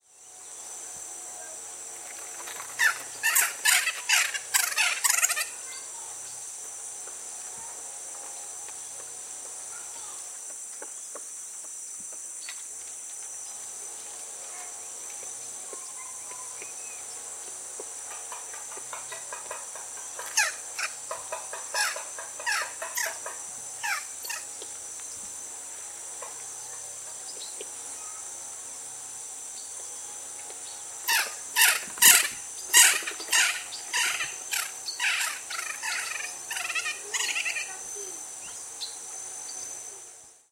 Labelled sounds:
Crimson-crested Woodpecker (Campephilus melanoleucos)
- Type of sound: call
- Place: Roura, Beauséjour, French Guiana
- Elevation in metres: 110
- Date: 2019-09-10 09:00